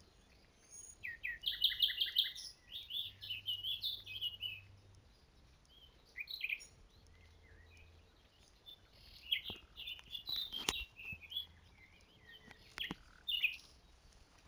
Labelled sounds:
Common Nightingale (Luscinia megarhynchos)
- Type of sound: song